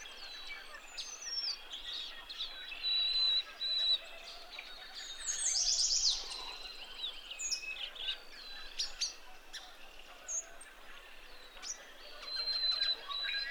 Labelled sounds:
Harris's Sparrow (Zonotrichia querula)